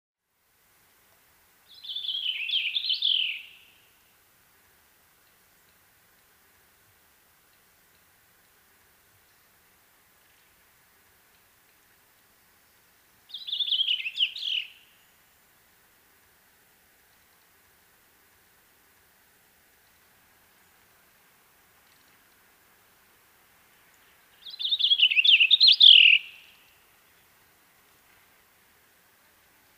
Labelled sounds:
Purple Finch (Haemorhous purpureus)
- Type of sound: flight call, song
- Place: Road 2182, Nicolet National Forest (north of Argonne), Wisconsin, United States
- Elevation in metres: 500
- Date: 2011-05-25 11:30